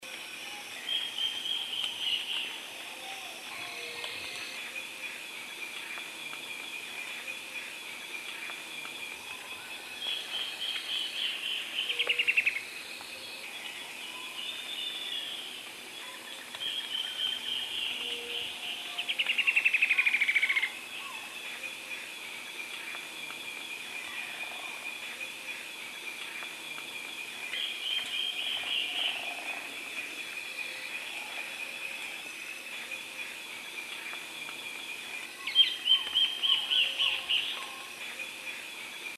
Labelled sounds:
Yellow-breasted Warbling Antbird (Hypocnemis subflava)
- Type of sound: song
- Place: Parque Estadual Chandless, Santa Rosa do Purus, Acre, Brazil
- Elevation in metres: 220
- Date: 2008-08-06 7:37